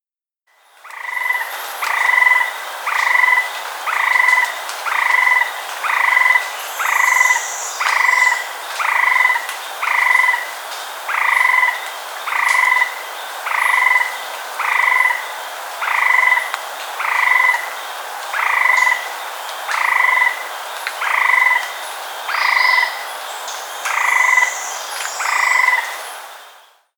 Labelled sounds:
Stiles's Tapaculo (Scytalopus stilesi)
- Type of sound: song
- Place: SFF Otun-Quimbaya, Risaralda, Colombia
- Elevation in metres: 1900
- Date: 2017-11-21 11:00
- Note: High pass filtered at 800. Normalized at -0.3dB